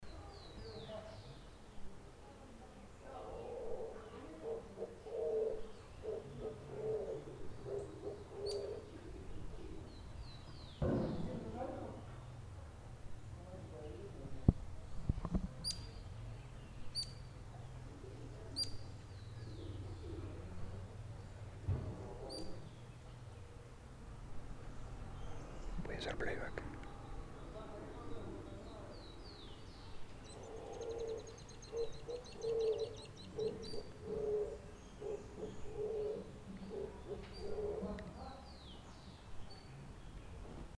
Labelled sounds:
Spot-winged Pigeon (Patagioenas maculosa)
- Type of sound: song
- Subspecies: albipennis
- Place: Argentina Yavi, Jujuy, Argentina
- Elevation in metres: 3500
- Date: 2012-02-14 10:00